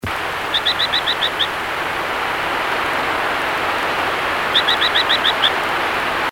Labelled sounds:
Vilcabamba Tapaculo (Scytalopus urubambae)
- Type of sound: call
- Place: Cusco: near Ohuro, Peru
- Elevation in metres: 3950
- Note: Recorded in the 1990s